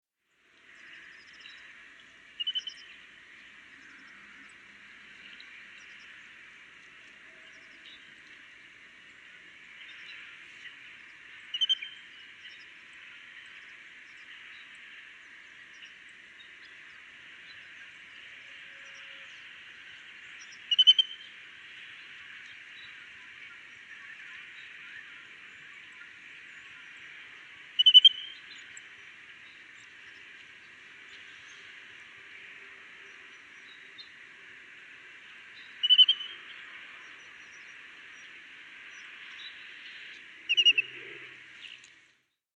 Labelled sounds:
Little Grebe (Tachybaptus ruficollis)
- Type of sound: call
- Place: Achterhaven Zeebrugge, West-Vlaanderen, Belgium
- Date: 2007-10-06 09:00